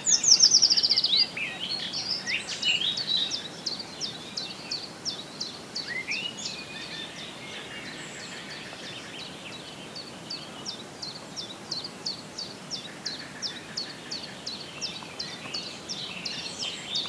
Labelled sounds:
Eurasian Treecreeper (Certhia familiaris)
- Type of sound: song